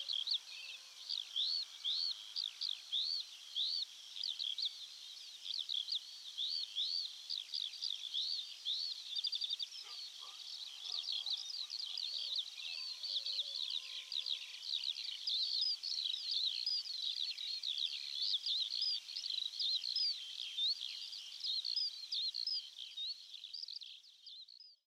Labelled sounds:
Eurasian Skylark (Alauda arvensis)
- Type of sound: song